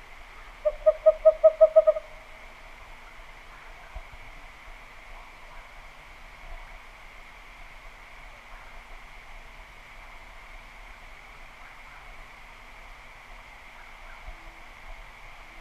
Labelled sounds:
Western Screech Owl (Megascops kennicottii)
- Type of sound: song